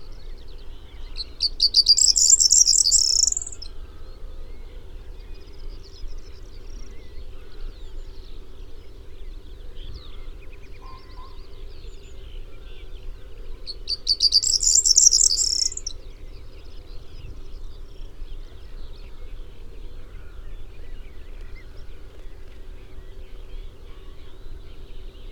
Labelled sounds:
Corn Bunting (Emberiza calandra)
- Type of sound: song